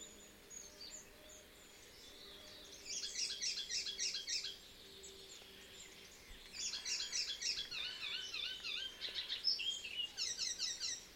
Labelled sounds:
Icterine Warbler (Hippolais icterina)
- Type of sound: song